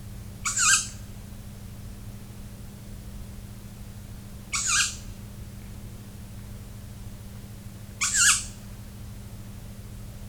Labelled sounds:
Tawny Owl (Strix aluco)
- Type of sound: begging call